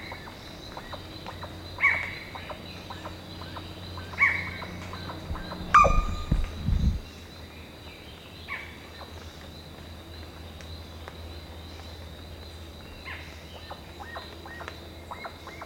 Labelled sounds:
Cauca Guan (Penelope perspicax)